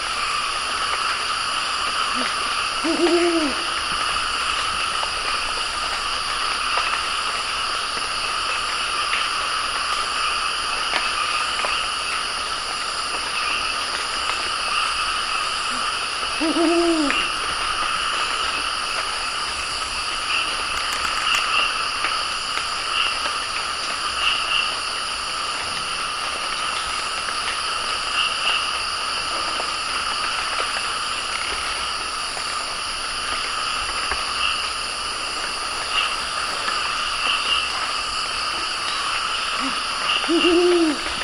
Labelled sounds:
Brown Wood Owl (Strix leptogrammica)
- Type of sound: call
- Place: Taman Negara, Sungai Relau, Merapoh, Pahang, Malaysia
- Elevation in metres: 180
- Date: 2013-09-08 05:00